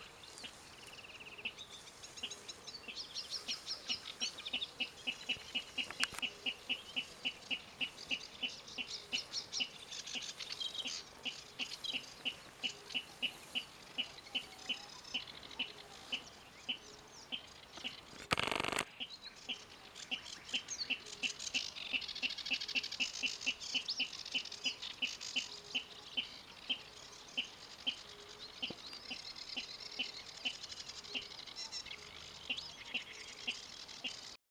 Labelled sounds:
Water Rail (Rallus aquaticus)
- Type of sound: song